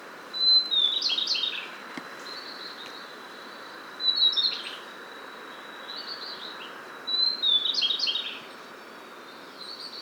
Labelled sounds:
Taiwan Shortwing (Brachypteryx goodfellowi)
- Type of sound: song
- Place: Guanwu, Taiwan
- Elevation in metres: 2400
- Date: 2020-06-11 08:00